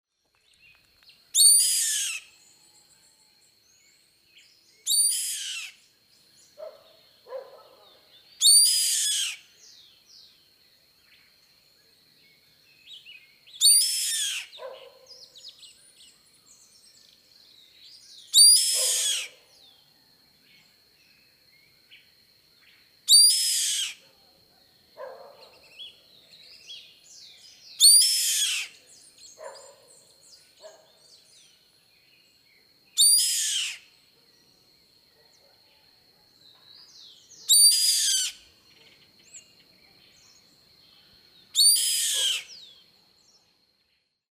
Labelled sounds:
Yellow-headed Caracara (Milvago chimachima)
- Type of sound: song
- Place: São José dos Pinhais, São José dos Pinhais, Paraná, Brazil
- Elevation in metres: 950
- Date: 2014-12-11 07:00